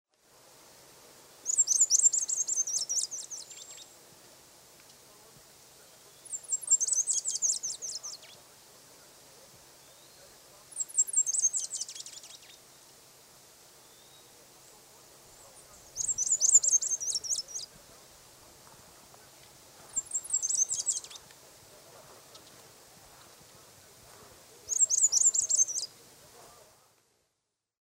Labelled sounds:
Slaty Flowerpiercer (Diglossa plumbea)
- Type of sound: song
- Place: Cerro de la Muerte, Costa Rica
- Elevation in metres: 3300
- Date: 2010-02-17 10:55